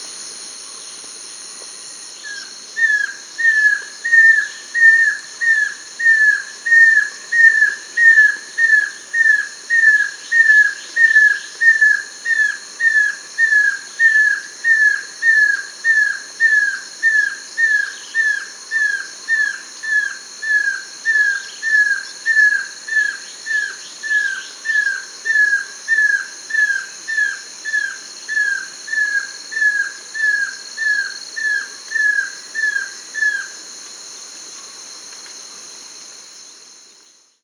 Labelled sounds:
Black-throated Wren-Babbler (Turdinus atrigularis)
- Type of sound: song